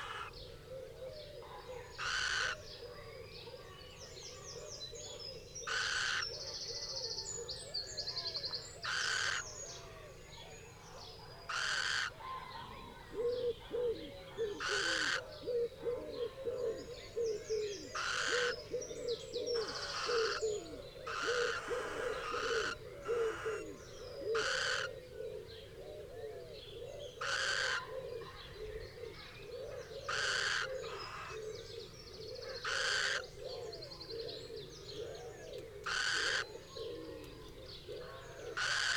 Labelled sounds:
Little Owl (Athene noctua)
- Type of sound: call